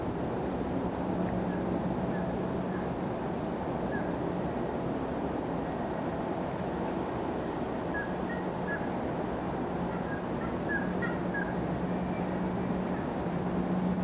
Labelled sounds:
Common Scoter (Melanitta nigra)
- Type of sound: nocturnal flight call
- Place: Dunkerque, Nord, Hauts-de-France, France
- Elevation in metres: 10
- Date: 2021-03-26 01:39